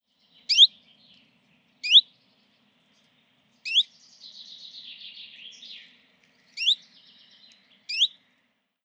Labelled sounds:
Common Chiffchaff (Phylloscopus collybita)
- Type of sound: call
- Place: Stora Tuvan, Umeå, Västerbottens län, Sweden
- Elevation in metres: 0
- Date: 2022-05-18 07:00